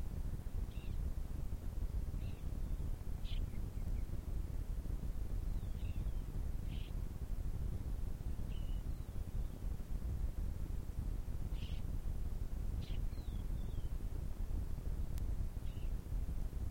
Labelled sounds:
Sooty Chat (Myrmecocichla nigra)
- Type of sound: song